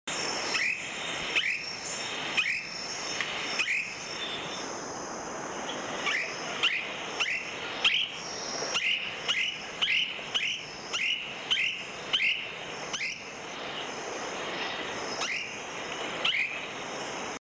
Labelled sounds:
Slaty Gnateater (Conopophaga ardesiaca)
- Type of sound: call
- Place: near Cock-of-the-Rock lodge, Peru
- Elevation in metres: 1550
- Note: 1500-1600m